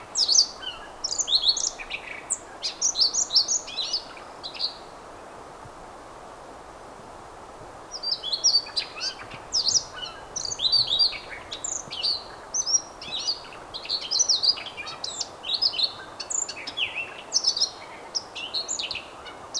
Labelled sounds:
Siberian Rubythroat (Calliope calliope)
- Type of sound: song